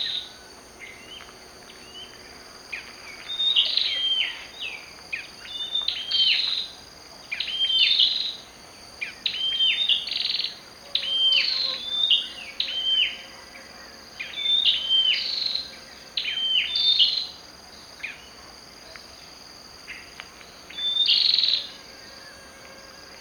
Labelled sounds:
Ashy Tailorbird (Orthotomus ruficeps)